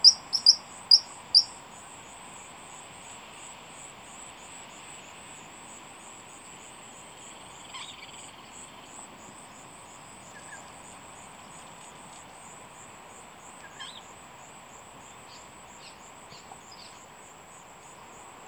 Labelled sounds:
Maracaibo Tody-Flycatcher (Todirostrum viridanum)
- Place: Taratara, Venezuela
- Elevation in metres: 40
- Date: 2020-05-15 09:00